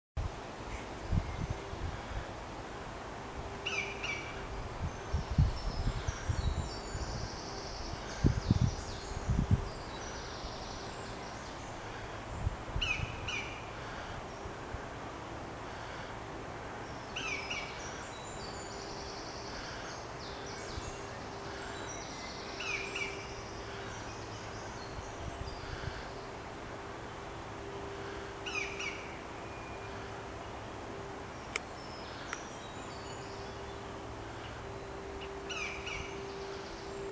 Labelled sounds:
European Green Woodpecker (Picus viridis)
- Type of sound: begging call
- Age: juvenile
- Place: Knoops Park, Bremen, Germany
- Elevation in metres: 30
- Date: 2021-06-15 12:00
- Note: In an old park with dense broadleaf woods